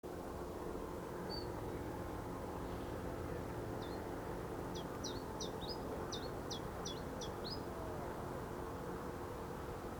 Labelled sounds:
Common Chiffchaff (Phylloscopus collybita)
- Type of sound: call, song
- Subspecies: tristis
- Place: Mumra, Ikryaninsky District, Astrakhan Oblast, Russian Federation
- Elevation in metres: -30
- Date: 2021-09-30 07:30